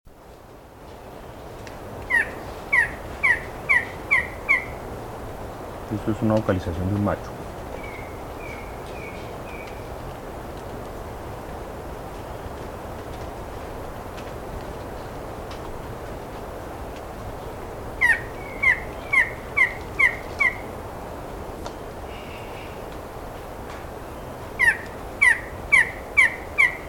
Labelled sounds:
Uniform Antshrike (Thamnophilus unicolor)
- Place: PNN Cueva de los Guácharos, Colombia
- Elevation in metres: 1810
- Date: 2001-01-11